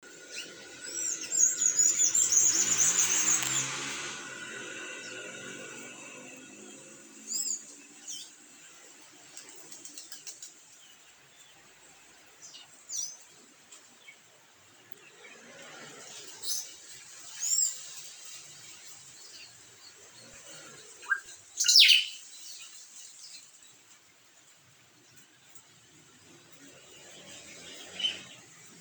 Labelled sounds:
Blue-grey Tanager (Thraupis episcopus)
- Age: adult
- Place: Los Esteros (near Manta), Manta, Manabí, Ecuador
- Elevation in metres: 20
- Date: 2021-09-29 16:23